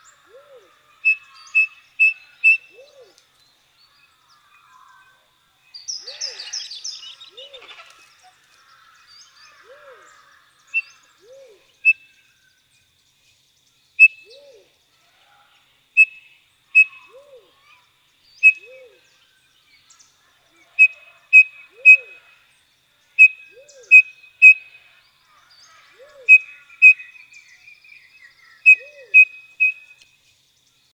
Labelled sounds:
Eastern Yellow Robin (Eopsaltria australis)
- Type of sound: call